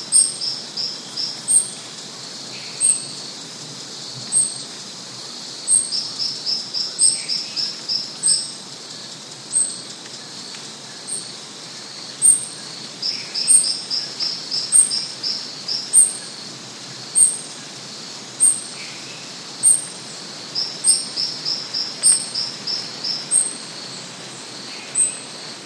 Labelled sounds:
Gould's Jewelfront (Heliodoxa aurescens)
- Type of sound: Song